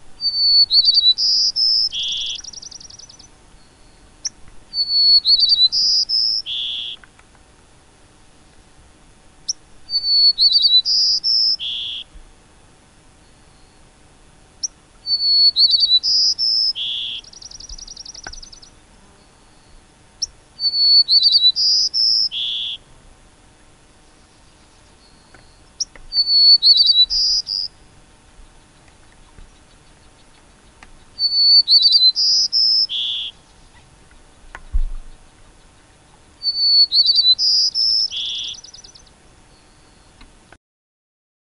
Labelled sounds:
White-crowned Sparrow (Zonotrichia leucophrys)
- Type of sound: song